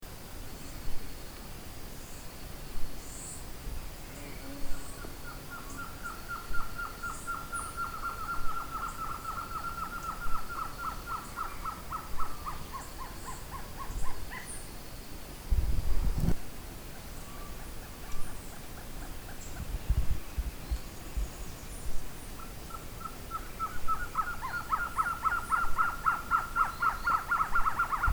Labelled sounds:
Blue-crowned Trogon (Trogon curucui)
- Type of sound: song
- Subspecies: behni
- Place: Abajo de Aguada del Tigre, PN Calilegua, Jujuy, Argentina
- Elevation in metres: 1000
- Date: 2003-01-26 17:30